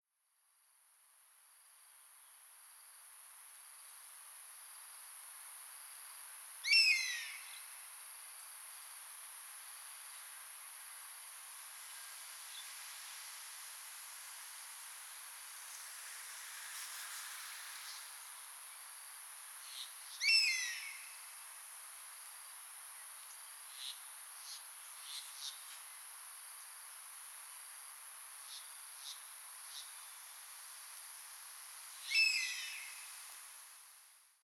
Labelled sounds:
Crested Honey Buzzard (Pernis ptilorhynchus)
- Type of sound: call
- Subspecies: torquatus
- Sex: male
- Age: adult, juvenile
- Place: Bukit Batok East, Singapore
- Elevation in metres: 10
- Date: 2022-11-23 10:30